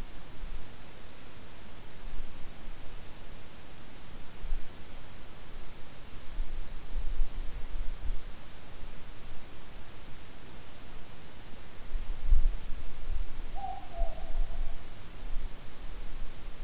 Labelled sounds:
Australian Boobook (Ninox boobook)
- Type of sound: song